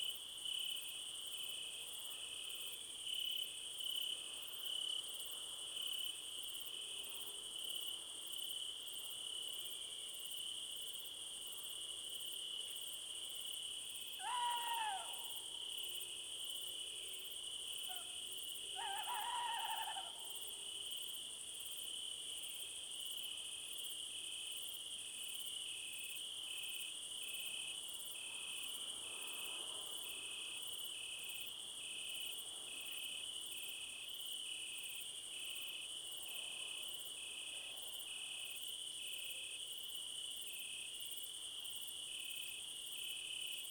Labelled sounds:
Tawny Owl (Strix aluco)
- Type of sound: song